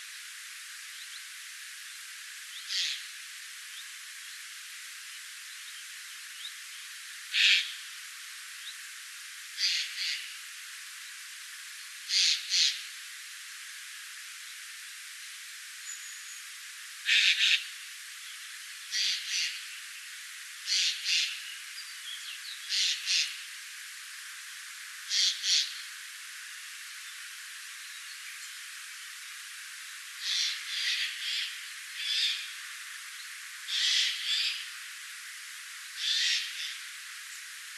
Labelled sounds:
Eurasian Jay (Garrulus glandarius)